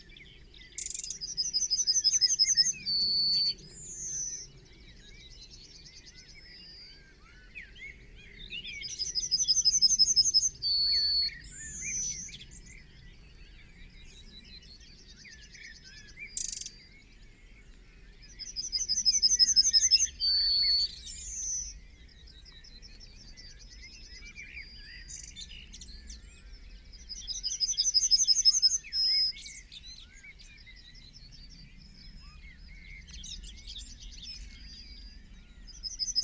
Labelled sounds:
Yellowhammer (Emberiza citrinella)